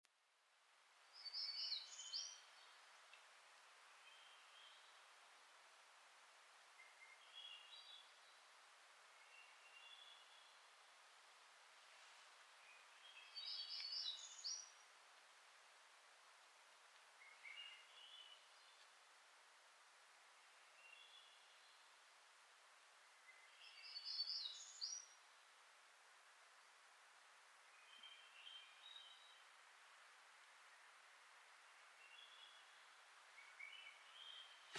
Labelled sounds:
Hermit Warbler (Setophaga occidentalis)
- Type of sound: song
- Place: Reehers Camp, Timber, Washington County, Oregon, United States
- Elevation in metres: 340
- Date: 2018-07-01 13:52